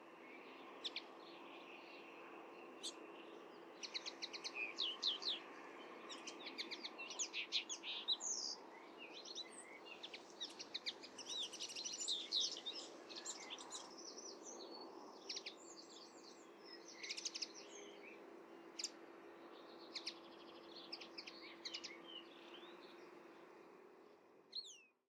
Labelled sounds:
Common Linnet (Linaria cannabina)
- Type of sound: song